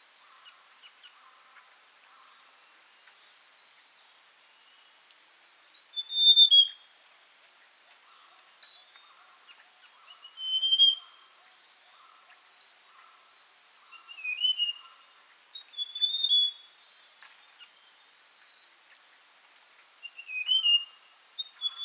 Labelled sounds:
Mountain Tailorbird (Phyllergates cucullatus)
- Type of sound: song